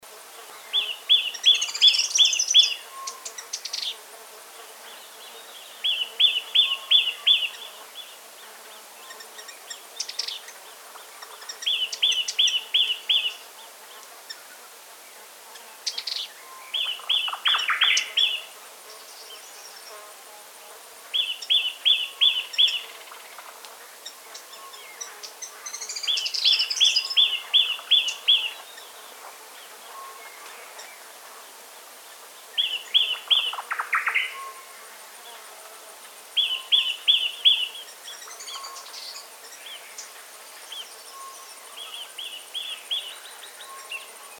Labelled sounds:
Black-headed Apalis (Apalis melanocephala)
- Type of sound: song
- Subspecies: melanocephala
- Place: Arabuko-Sokoke Forest, Kenya
- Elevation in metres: 60
- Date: 2018-12-05 08:47